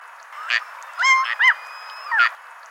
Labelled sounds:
Gadwall (Mareca strepera)
- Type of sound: call
- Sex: male
- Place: TISNES, TROMSØ, Norway
- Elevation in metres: 10
- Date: 2019-04-19 08:30